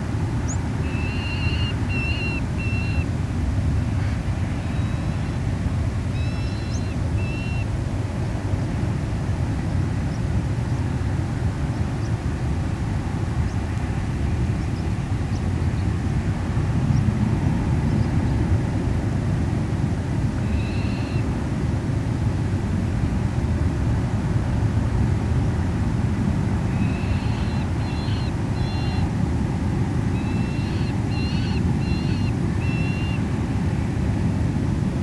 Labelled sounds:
Peregrine Falcon (Falco peregrinus)
- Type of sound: flight call